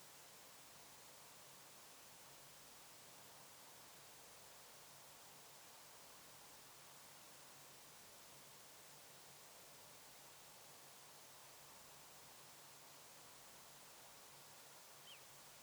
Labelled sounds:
Eurasian Bittern (Botaurus stellaris)
- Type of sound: nocturnal flight call